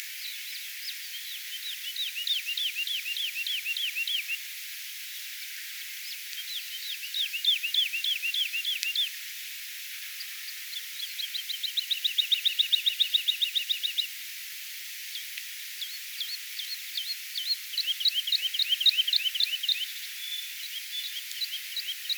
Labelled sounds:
Woodlark (Lullula arborea)
- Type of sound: song
- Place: Berlin, Berlin, Germany
- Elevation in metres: 40
- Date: 2017-03-22 09:00